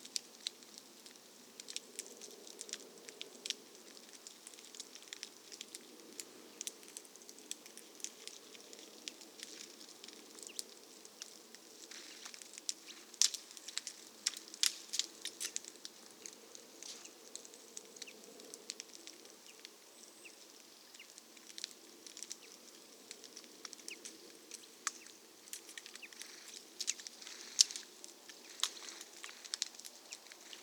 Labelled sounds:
Red Crossbill (Loxia curvirostra)